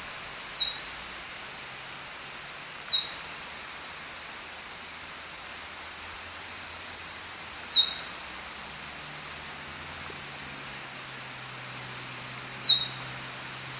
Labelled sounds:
Bornean Whistler (Pachycephala hypoxantha)
- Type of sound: call
- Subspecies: hypoxantha
- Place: Mount Kinabalu, Silau Silau Trail, Sabah, Borneo, Malaysia
- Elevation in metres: 1600
- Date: 2018-03-01 14:00